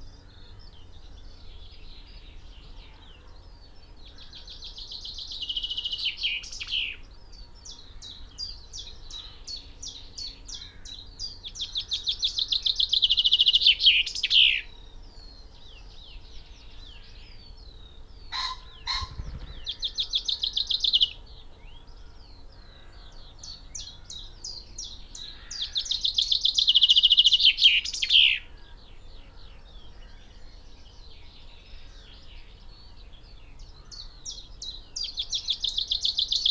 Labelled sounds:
Carrion Crow (Corvus corone)